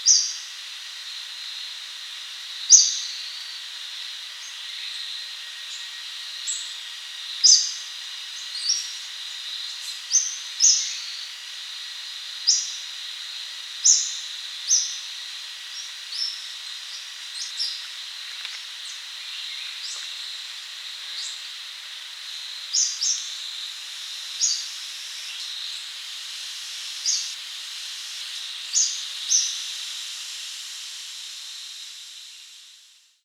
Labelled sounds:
Hume's Leaf Warbler (Phylloscopus humei)
- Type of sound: call